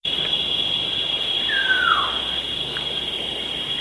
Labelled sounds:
Black-headed Berryeater (Carpornis melanocephala)
- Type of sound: song
- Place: Reserva Natural Salto Morato, Guaraqueçaba, Paraná, Brazil
- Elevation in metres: 30
- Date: 2014-01-17 10:30